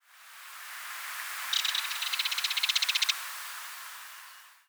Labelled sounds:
Belted Kingfisher (Megaceryle alcyon)
- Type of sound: call
- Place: Beluga Lake, Homer, Kenai Peninsula Borough, Alaska, United States
- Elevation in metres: 0
- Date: 2023-07-29 16:00
- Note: High Pass Filter 1500Hz 12db